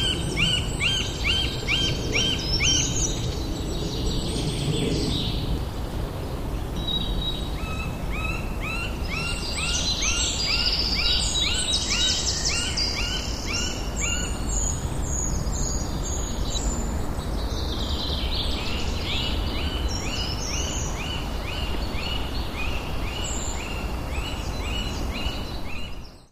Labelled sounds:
Middle Spotted Woodpecker (Dendrocoptes medius)
- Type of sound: song